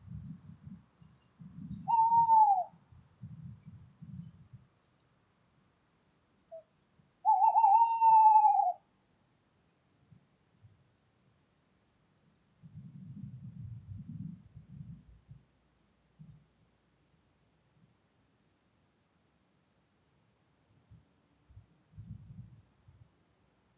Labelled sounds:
Tawny Owl (Strix aluco)